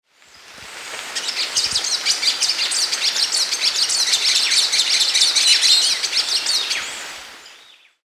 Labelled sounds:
Magpie Tanager (Cissopis leverianus)
- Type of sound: song
- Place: RPPN Serra Bonita, Camacan, BA, Brazil
- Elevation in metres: 850
- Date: 2017-04-26 06:30